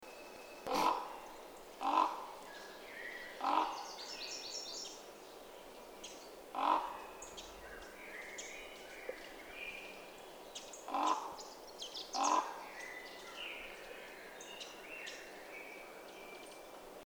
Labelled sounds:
Northern Raven (Corvus corax)
- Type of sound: song
- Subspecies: sinuatus
- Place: Reserva de la Chara Pinta (Tufted Jay Preserve), Sinaloa, Mexico
- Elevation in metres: 2200
- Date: 2015-04-15 06:58